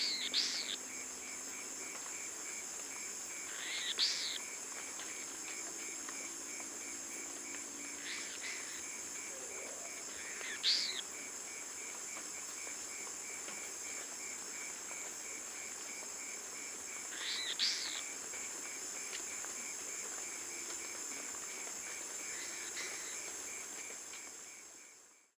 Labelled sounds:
Blue-and-white Kingfisher (Todiramphus diops)
- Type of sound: begging call